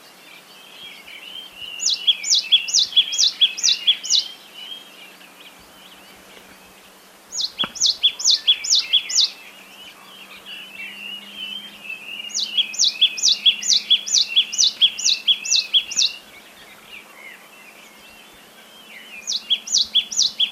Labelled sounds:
Cinereous Tit (Parus cinereus)
- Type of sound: song
- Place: Nuwara Eliya (near Pattipola), Nuwara Eliya, Central Province, Sri Lanka
- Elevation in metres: 1900
- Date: 2007-03-11 05:45
- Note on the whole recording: One in low trees next to Pattipola entrance gate, at km 21-22, at first light. Same bird as XC625315,XC625316